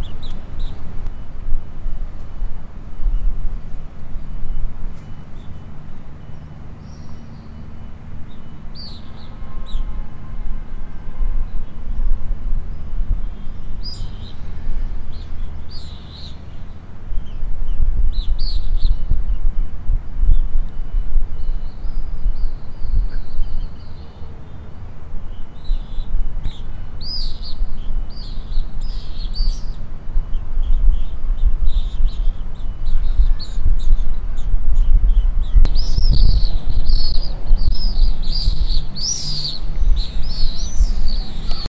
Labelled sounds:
Pallid Swift (Apus pallidus)